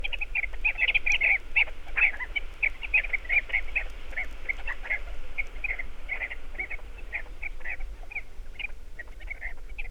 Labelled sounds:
Chestnut-bellied Sandgrouse (Pterocles exustus)
- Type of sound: call, flight call
- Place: Dhofar Governorate, Oman
- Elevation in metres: 440
- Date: 2018-11-20 08:30